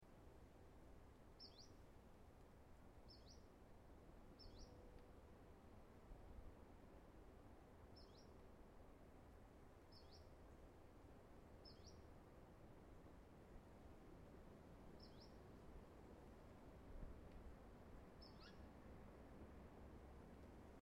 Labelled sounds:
Hume's Leaf Warbler (Phylloscopus humei)
- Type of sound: call
- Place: Sneekermeer, parkeerplaats recreatieterrein de Potten, Friesland, Netherlands
- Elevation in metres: 0
- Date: 2008-12-13 09:00